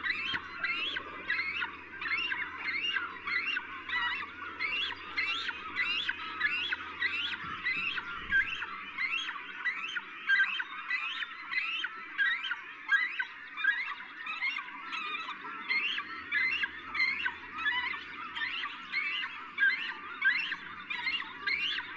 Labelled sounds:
Great Cormorant (Phalacrocorax carbo)